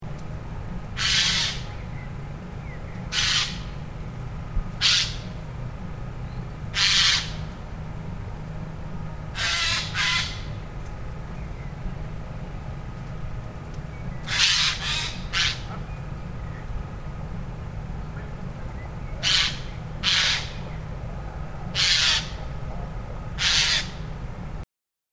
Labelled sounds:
Eurasian Jay (Garrulus glandarius)
- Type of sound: alarm call
- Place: Dußlingen, Baden-Württemberg, Germany
- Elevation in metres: 450
- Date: 2011-07-15 20:35
- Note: two birds calling; in the background sound of agricultural machinery